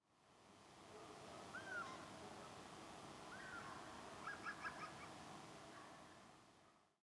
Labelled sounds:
Great Spotted Cuckoo (Clamator glandarius)
- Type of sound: nocturnal flight call
- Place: El Baix Camp (near Riudecols), Tarragona, Catalunya, Spain
- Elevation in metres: 320
- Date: 2023-03-13 00:30